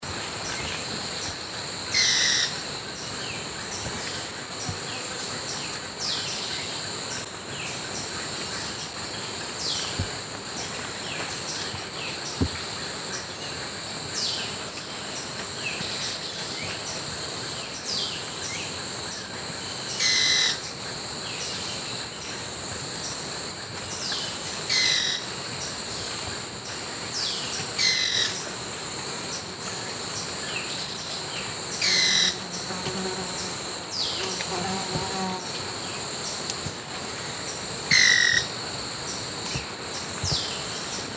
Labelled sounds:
Double-banded Pygmy Tyrant (Lophotriccus vitiosus)
- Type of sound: call
- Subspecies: affinis
- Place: Pastaza: Churunalpi, 5 km N Canelos, Ecuador
- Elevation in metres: 600
- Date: 1996-09-12 09:30